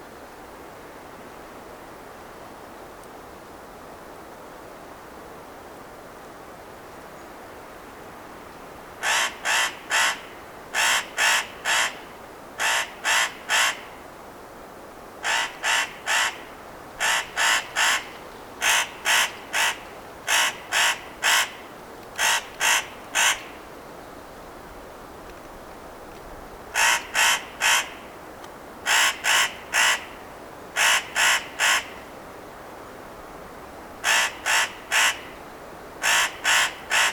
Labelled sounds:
Spotted Nutcracker (Nucifraga caryocatactes)